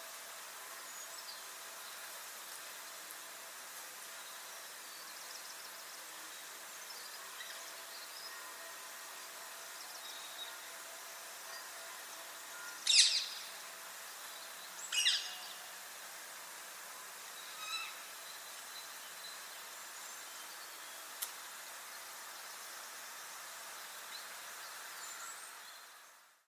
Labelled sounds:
Rose-ringed Parakeet (Psittacula krameri)